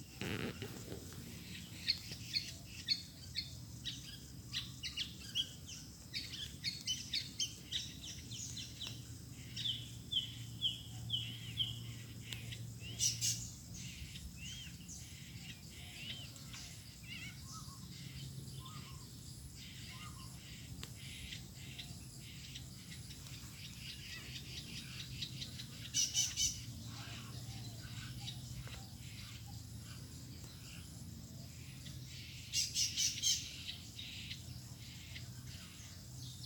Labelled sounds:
Bar-breasted Honeyeater (Ramsayornis fasciatus)
- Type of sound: song